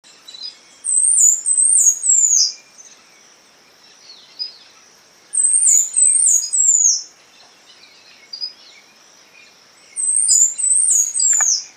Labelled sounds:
Half-collared Sparrow (Arremon semitorquatus)
- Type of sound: song
- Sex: male
- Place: Vila residencial usina GPS Copel, Antonina, Paraná, Brazil
- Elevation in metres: 130
- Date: 2017-12-08 14:38